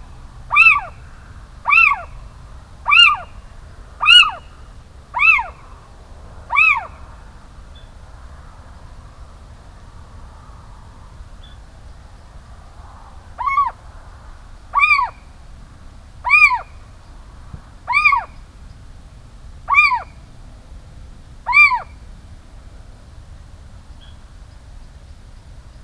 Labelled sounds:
Little Owl (Athene noctua)